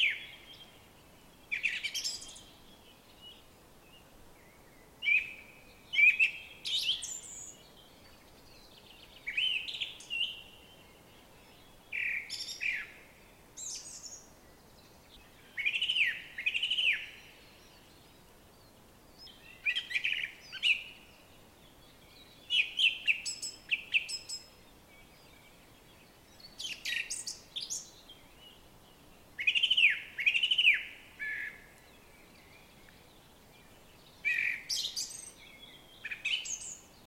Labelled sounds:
Song Thrush (Turdus philomelos)
- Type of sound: song